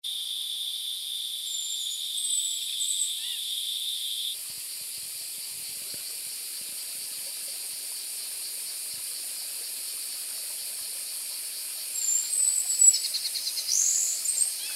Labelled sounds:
Eyebrowed Jungle Flycatcher (Vauriella gularis)
- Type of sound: song
- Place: Mount Kinabalu, Mempening Trail, Sabah, Borneo, Malaysia
- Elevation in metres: 1700
- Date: 2009-08-15
- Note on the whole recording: Very high pitched song hard to capture